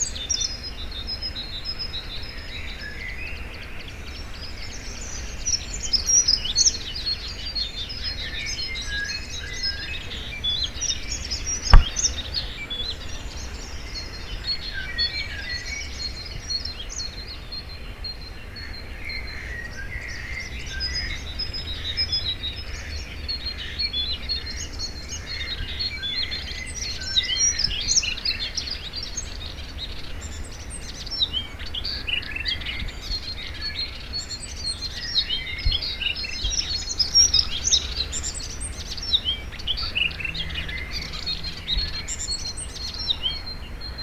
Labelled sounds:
Melodious Warbler (Hippolais polyglotta)
- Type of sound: song